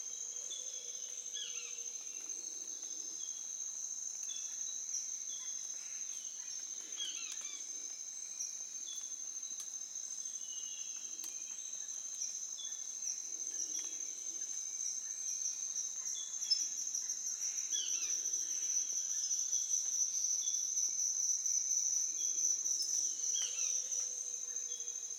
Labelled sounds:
White-flanked Antwren (Myrmotherula axillaris)
- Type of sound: call
- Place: Cabo Frio, Amazonas, Brazil
- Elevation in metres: 140
- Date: 2018-06-29 06:01